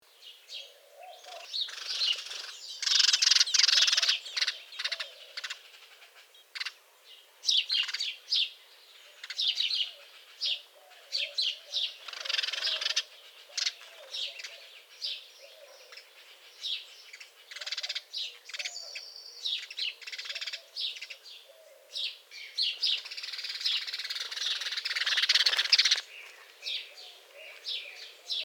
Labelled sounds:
House Sparrow (Passer domesticus)
- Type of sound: call
- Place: Portal, Cochise Co., Arizona, United States
- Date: 2009-05-23 07:00